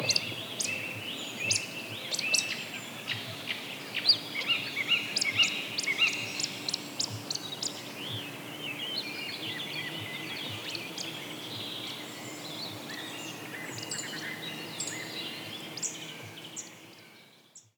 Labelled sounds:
Eurasian Woodcock (Scolopax rusticola)
- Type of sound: call
- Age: adult
- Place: Naturpark Stromberg-Heuchelberg, Baden-Württemberg, Germany
- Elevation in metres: 300
- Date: 2020-05-21 21:18
- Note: Two Woodcocks coming from east, flying in an arc back to east. Distance between birds 1 -2 m. High-pass filter 100 Hz 48 dB, Volume +10 dB